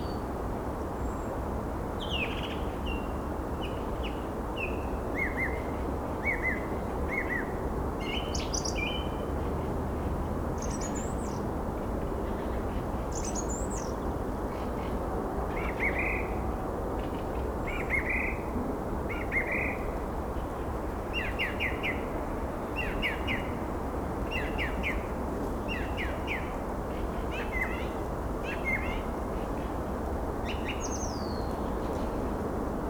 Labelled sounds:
Song Thrush (Turdus philomelos)
- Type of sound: song